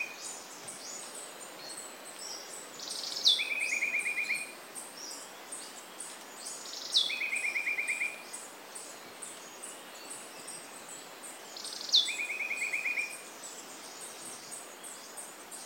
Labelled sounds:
White-breasted Wood Wren (Henicorhina leucosticta)
- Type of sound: song